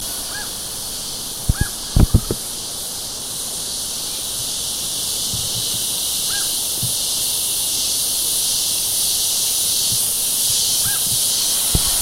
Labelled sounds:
Black-crowned Antshrike (Thamnophilus atrinucha)
- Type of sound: call
- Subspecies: atrinucha
- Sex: female
- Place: Buenaventura NR, El Oro, Ecuador
- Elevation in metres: 500
- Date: 2020-02-10 15:32